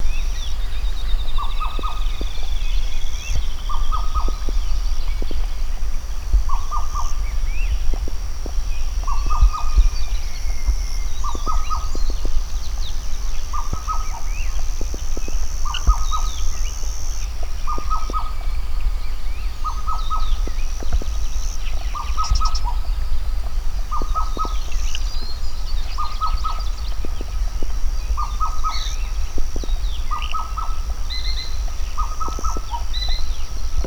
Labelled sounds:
Madagascar Rail (Rallus madagascariensis)
- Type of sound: call
- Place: Bemanevika, Bealanana District, Mahajanga Province, Madagascar
- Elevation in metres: 1600
- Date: 2020-12-03 09:40
- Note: very quiet, low-pitched calls. Inaudible except at very close range